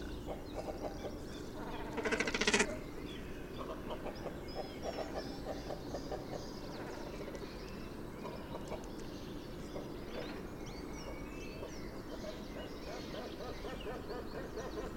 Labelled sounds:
Great Cormorant (Phalacrocorax carbo)
- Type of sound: call